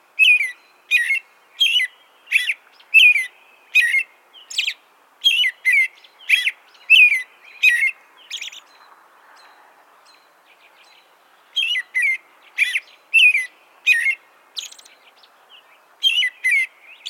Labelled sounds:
American Robin (Turdus migratorius)
- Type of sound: song